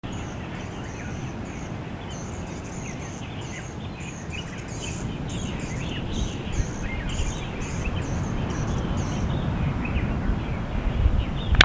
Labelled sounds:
Marquesan Swiftlet (Aerodramus ocistus)
- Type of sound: call
- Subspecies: ocistus
- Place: Haaotupa Bay, Nukuhiva, Marquesas Is., French Polynesia, France
- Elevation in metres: 50
- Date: 2011-02-07 12:00
- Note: I never heard a single noise from the Collocalias on Tahuata. They were absent from Hiva Oa